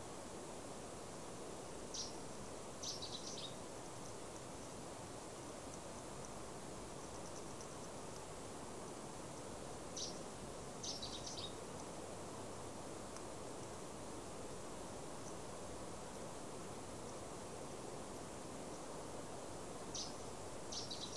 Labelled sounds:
Cetti's Warbler (Cettia cetti)
- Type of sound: song